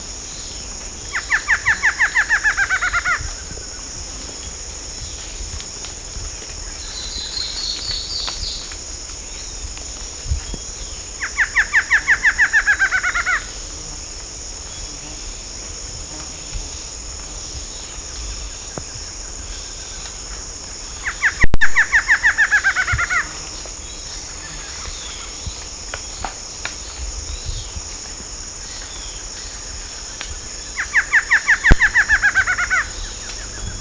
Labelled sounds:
Barred Antshrike (Thamnophilus doliatus)
- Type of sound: song
- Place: Noel Kempff Mercado National Park, Flor de Oro, Bolivia
- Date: 2001-12-04 06:18
- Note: Perch height 3 m. Distance to mike: 10 m. Habitat: Evergreen lowland forest, Forest edge. Ref: NKM12B689